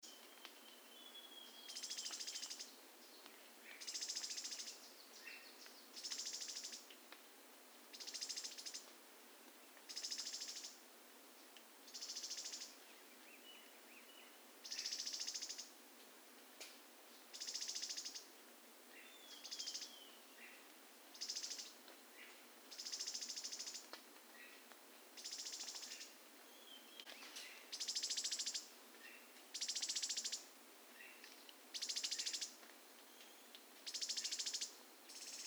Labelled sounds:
White-bibbed Antbird (Myrmoderus loricatus)
- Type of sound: alarm call
- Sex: female, male
- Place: Reserva Biológica do Tinguá, Nova Iguaçu, RJ, Brazil
- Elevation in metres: 850
- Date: 2018-06-17 07:30
- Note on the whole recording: A couple foraging in a bamboo thicket. Spontaneous call. Humid forest